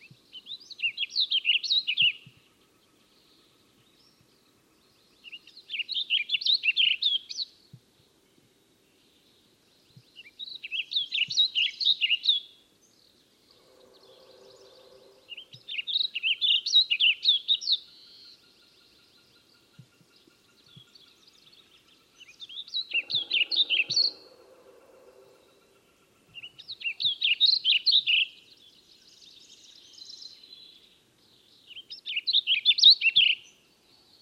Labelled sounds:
Warbling Vireo (Vireo gilvus)
- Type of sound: song